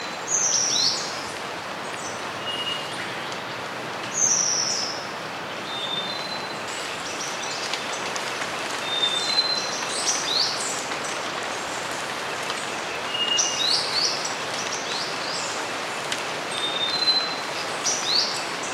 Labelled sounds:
White-winged Tanager (Piranga leucoptera)
- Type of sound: song
- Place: Yacambu NP, Lara, Venezuela
- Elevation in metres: 1300
- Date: 2000-08-04 17:00
- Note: ID certainty 100%. (Archiv. tape 115 side B track 5 seq. A)